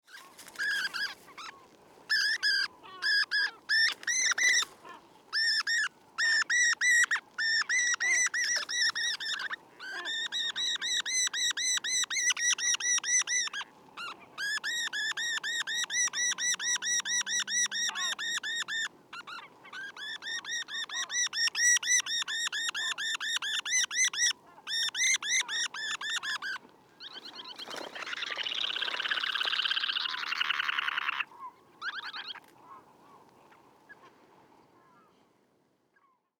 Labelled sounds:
Semipalmated Sandpiper (Calidris pusilla)
- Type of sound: alarm call
- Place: Barrow, North Slope Borough, Alaska, United States
- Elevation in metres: 0
- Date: 2017-06-14 22:18
- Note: Alarm at nest